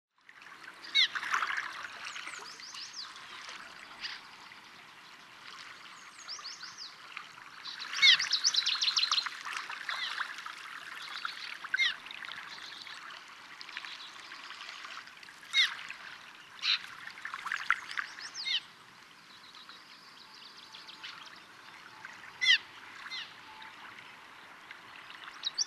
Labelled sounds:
American Cliff Swallow (Petrochelidon pyrrhonota)
- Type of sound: call
- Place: Kougarok road, Nome, Alaska, United States
- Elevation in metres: 40
- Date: 2016-05-31 16:00
- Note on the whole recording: Near a bridge over a river